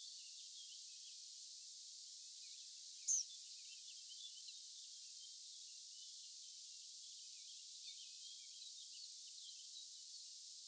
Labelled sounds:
Tree Pipit (Anthus trivialis)
- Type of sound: flight call